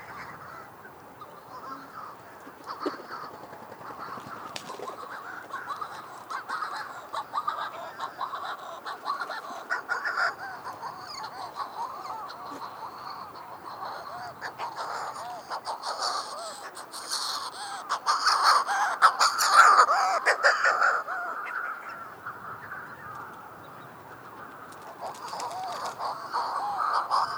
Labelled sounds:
Manx Shearwater (Puffinus puffinus)
- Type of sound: Night flight calling